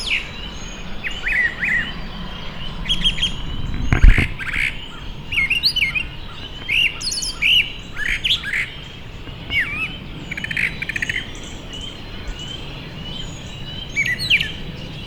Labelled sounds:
Brown Thrasher (Toxostoma rufum)
- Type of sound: song